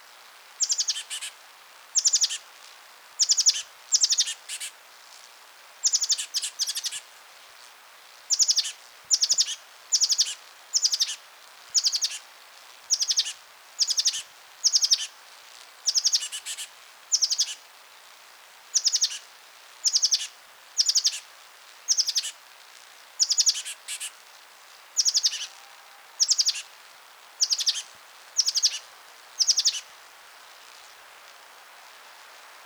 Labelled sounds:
Juniper Titmouse (Baeolophus ridgwayi)
- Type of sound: call